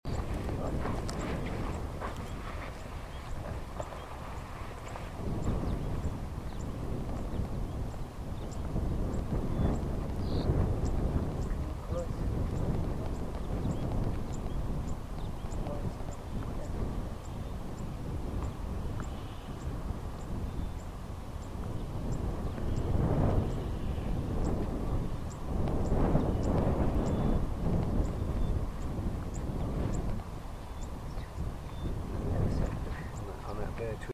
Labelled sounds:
Socotra Cisticola (Cisticola haesitatus)
- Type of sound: flight call, song
- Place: Hoele near Sheq R., Yemen
- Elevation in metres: 30
- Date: 2014-01-01 14:00
- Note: The Cisticola was in song flight, circling g high in the air and calling this "zik" type series, I was surprised it was a cloudscraper type, we found them localised in dense low bushes